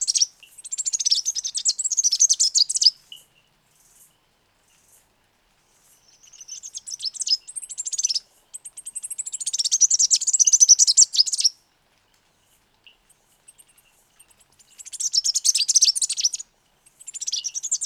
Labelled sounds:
Citrine Warbler (Myiothlypis luteoviridis)
- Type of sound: song